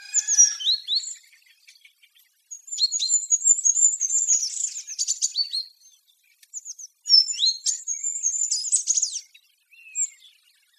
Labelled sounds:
Goldcrest (Regulus regulus)
- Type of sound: song